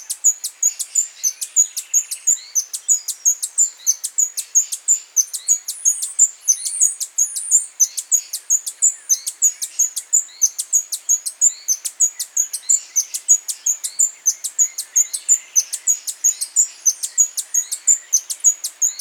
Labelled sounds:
Planalto Hermit (Phaethornis pretrei)
- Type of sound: song